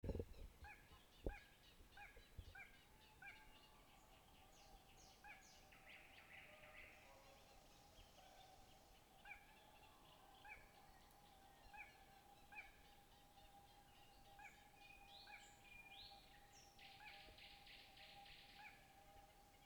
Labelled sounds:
Little Crake (Zapornia parva)
- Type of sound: song
- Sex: male
- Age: adult
- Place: Uppsala, Uppsala län, Sweden
- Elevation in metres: 10
- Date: 2020-05-29 22:30